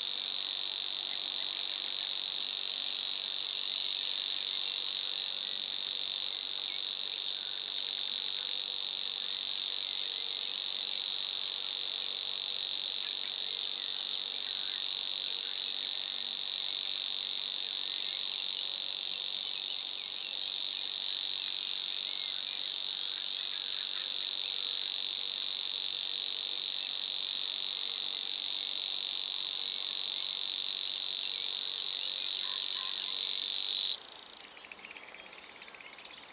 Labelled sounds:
Savi's Warbler (Locustella luscinioides)